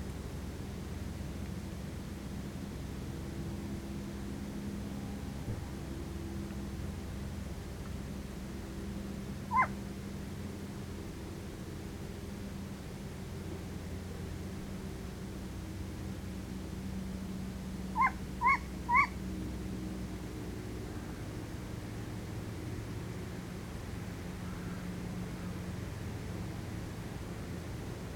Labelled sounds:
Tawny Owl (Strix aluco)
- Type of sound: call